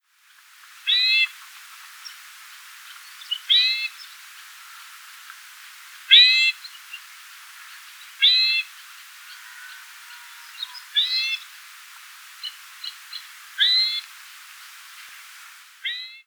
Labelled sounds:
Cape Longclaw (Macronyx capensis)
- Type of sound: call
- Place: JB Marks Local Municipality, Southern DC, North West, South Africa
- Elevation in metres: 1400
- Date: 2019-08-15 08:00
- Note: Calling from sparse grass cover in fallow land. Wind noise reduced